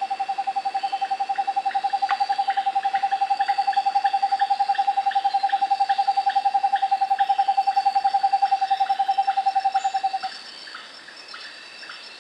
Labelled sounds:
Black-capped Screech Owl (Megascops atricapilla)
- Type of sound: song